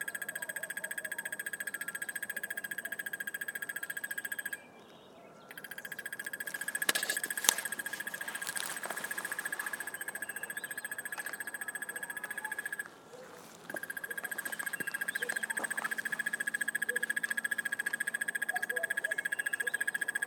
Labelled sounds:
Crested Barbet (Trachyphonus vaillantii)
- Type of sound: song